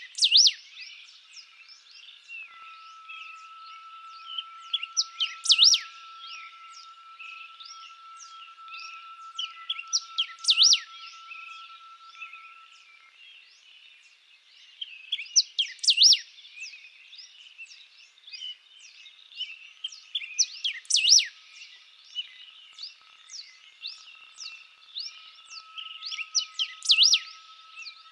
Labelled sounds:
Golden-billed Saltator (Saltator aurantiirostris)
- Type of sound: dawn song